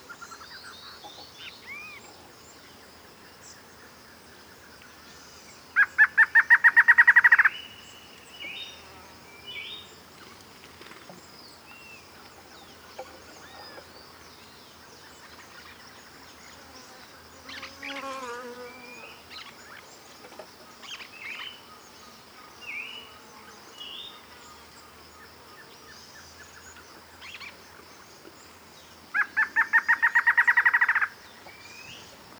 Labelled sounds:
Planalto Slaty Antshrike (Thamnophilus pelzelni)
- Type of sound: song